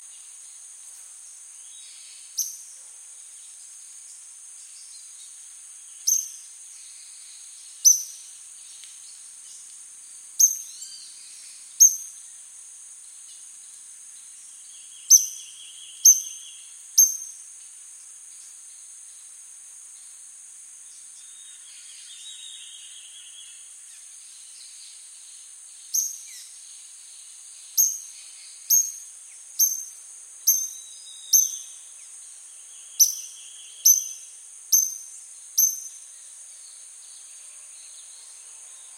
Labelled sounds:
Spotted Tody-Flycatcher (Todirostrum maculatum)
- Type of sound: call
- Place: La Poudrière, Cayenne, French Guiana
- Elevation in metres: 0
- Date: 2017-12-23 09:00